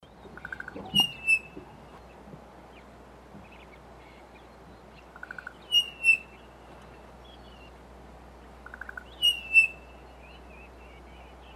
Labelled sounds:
Bokmakierie (Telophorus zeylonus)
- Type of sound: call
- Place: Port Alfred, Western District, Eastern Cape, South Africa
- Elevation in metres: 200
- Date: 2019-02-12 10:30
- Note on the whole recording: Unusual call from a Bokmakierie with what sounds like bill-snapping in the beginning of each phrase. Not sure if there were two birds dueting or just the one making both calls